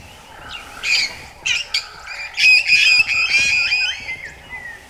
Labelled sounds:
Brown-necked Parrot (Poicephalus fuscicollis)
- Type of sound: flight call
- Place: Nanzhila plains, Kafue National Park, Southern Province, Zambia
- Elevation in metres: 1000
- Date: 2022-05-17 08:00